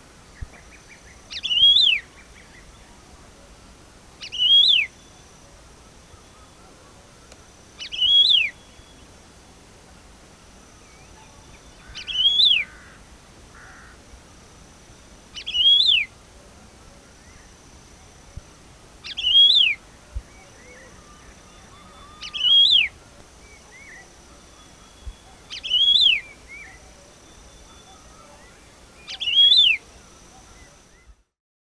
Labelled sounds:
Bhutan Laughingthrush (Trochalopteron imbricatum)
- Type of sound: song